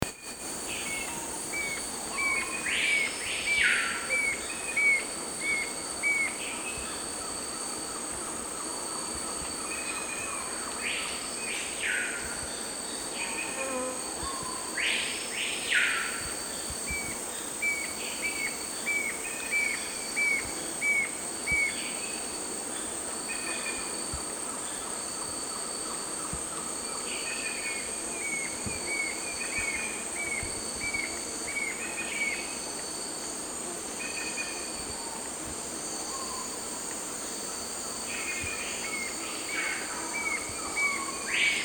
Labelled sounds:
Sclater's Antwren (Myrmotherula sclateri)
- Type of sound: song
- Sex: male
- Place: Novo Progresso, State of Pará, Brazil
- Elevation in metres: 260
- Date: 2019-06-18 06:30